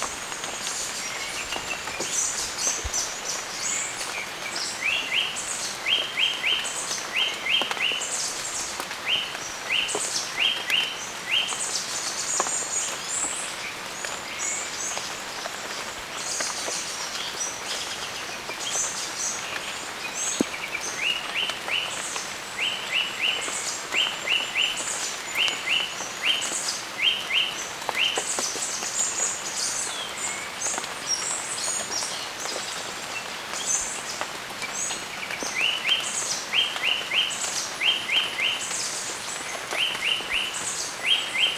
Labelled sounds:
Ochre-breasted Tanager (Chlorothraupis stolzmanni)
- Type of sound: song